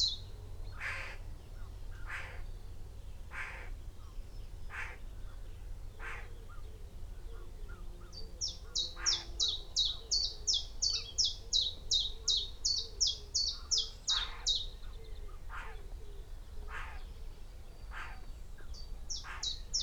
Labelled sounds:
Common Chiffchaff (Phylloscopus collybita)
- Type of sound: song